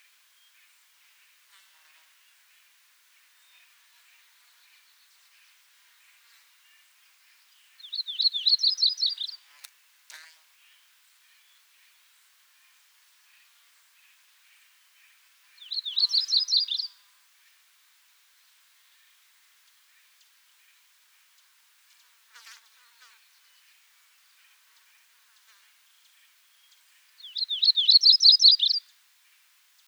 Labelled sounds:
Audubon's Warbler (Setophaga auduboni)
- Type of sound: song